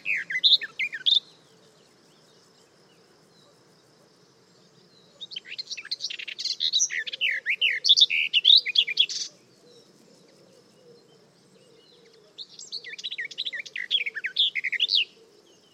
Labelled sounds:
Garden Warbler (Sylvia borin)
- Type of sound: song